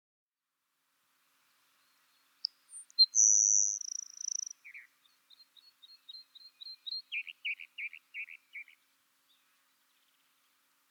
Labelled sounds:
Grassland Sparrow (Ammodramus humeralis)
- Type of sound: song
- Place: Miramar east side, Córdoba, Argentina
- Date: 2013-10-27 12:00